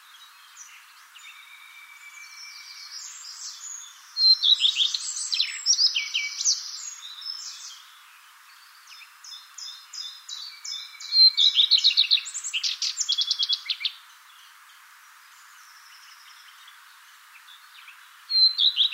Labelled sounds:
Common Redstart (Phoenicurus phoenicurus)
- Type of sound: song